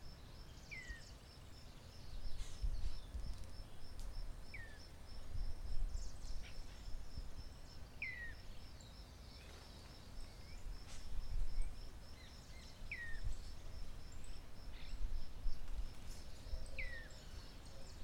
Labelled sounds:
Swainson's Flycatcher (Myiarchus swainsoni)
- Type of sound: call
- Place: Colón, Departamento Colón, Entre Ríos, Argentina
- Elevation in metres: 10
- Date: 2021-11-09 07:00